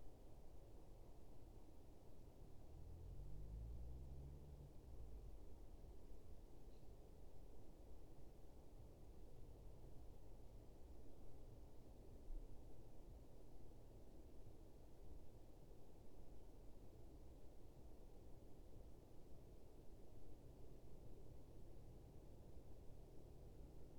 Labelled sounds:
Great Grey Owl (Strix nebulosa)
- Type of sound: song